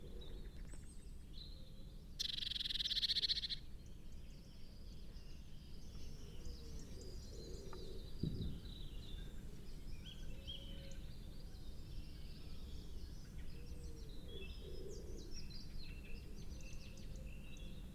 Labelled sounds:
Eurasian Blue Tit (Cyanistes caeruleus)
- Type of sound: call
- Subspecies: obscurus
- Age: adult
- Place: Ryedale District, (near Helperthorpe), North Yorkshire, England, United Kingdom
- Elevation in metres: 80
- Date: 2020-03-08 07:11